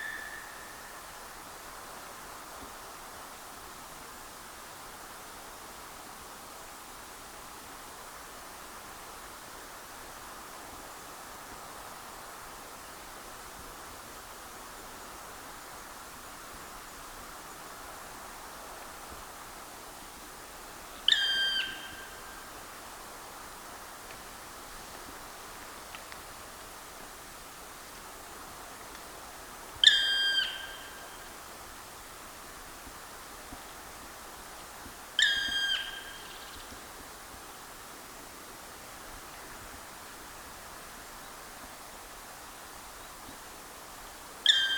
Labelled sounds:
Black Woodpecker (Dryocopus martius)